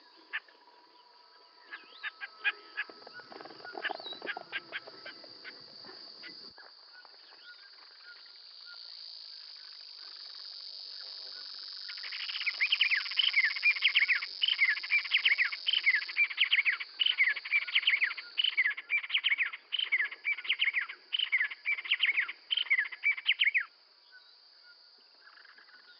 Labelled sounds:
White-rumped Tanager (Cypsnagra hirundinacea)
- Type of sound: call, duet, song
- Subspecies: pallidigula
- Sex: female, male
- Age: adult
- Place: Pampa de San Lorenzo, Riberalta, Beni, Bolivia
- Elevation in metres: 160
- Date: 2023-10-19 07:42
- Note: three birds; calls, followed by duet, which is partly calls; regrettable insect noise at a partly overlapping frequency part of the time; audible wingbeats during the calling in the first seven seconds